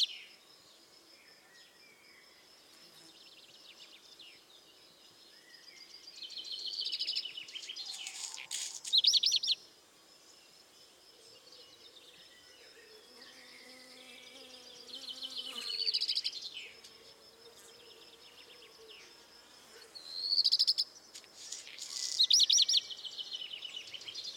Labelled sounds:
Black Redstart (Phoenicurus ochruros)
- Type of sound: song